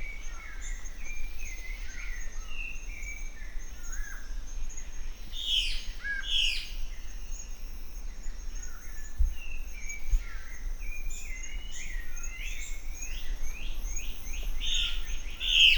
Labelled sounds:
Black-billed Scythebill (Campylorhamphus falcularius)